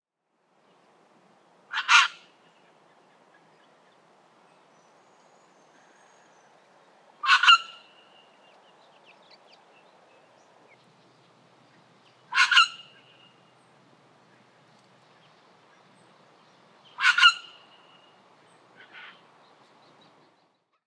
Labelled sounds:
Red Wattlebird (Anthochaera carunculata)
- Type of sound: call
- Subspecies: woodwardi
- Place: Arpenteur Nature Reserve, Cheynes Beach, Western Australia, Australia
- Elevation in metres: 30
- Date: 2017-07-27 08:00